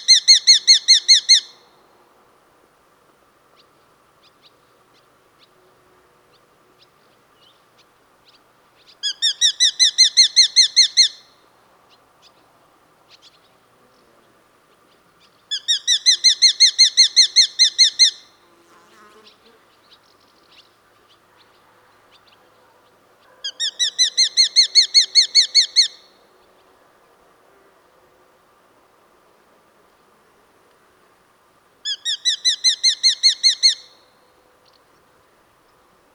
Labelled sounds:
Eurasian Hobby (Falco subbuteo)
- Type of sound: alarm call